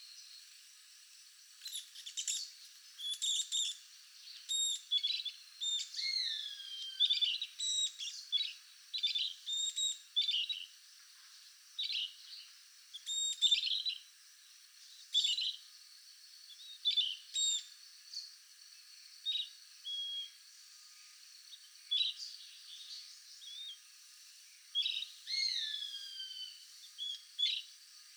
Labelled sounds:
Northern Beardless Tyrannulet (Camptostoma imberbe)